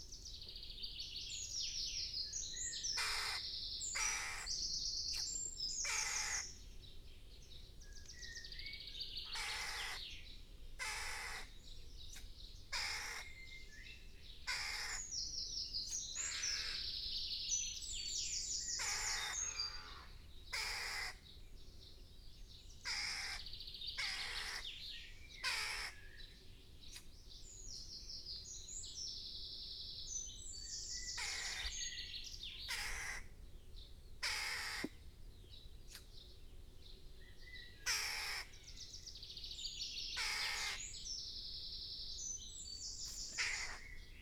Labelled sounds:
Western Jackdaw (Coloeus monedula)
- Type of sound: call